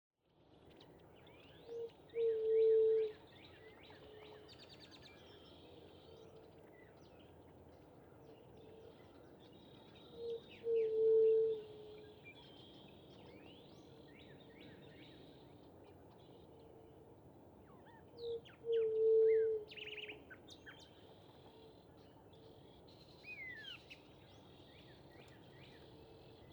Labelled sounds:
White-tipped Dove (Leptotila verreauxi)
- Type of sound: song
- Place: Bentsen-Rio Grande SP, Texas, United States
- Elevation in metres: 30
- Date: 2012-04-11 07:10